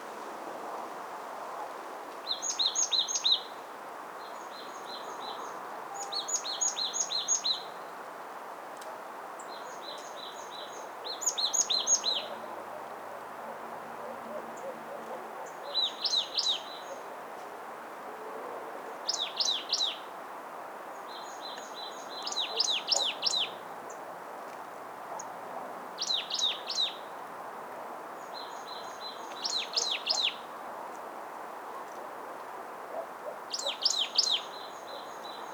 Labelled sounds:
Marsh Tit (Poecile palustris)